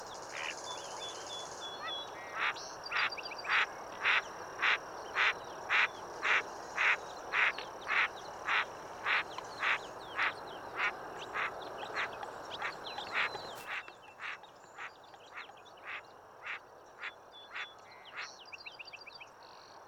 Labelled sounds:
Mexican Duck (Anas diazi)
- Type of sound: call
- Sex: female
- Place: Parque Estatal Sierra Morelos, Toluca de Lerdo, Toluca, Estado de México, Mexico
- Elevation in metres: 2700
- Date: 2022-07-12 08:17